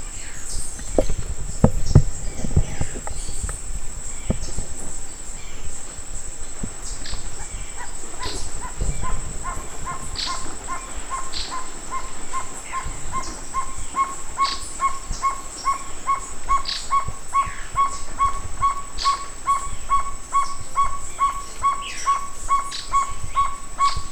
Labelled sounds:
Ferruginous Pygmy Owl (Glaucidium brasilianum)
- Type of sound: song
- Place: Cerro Azúl, Serranía de la Lindosa, San José Del Guaviare, Guaviare, Colombia
- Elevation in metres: 220
- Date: 2016-10-21 16:00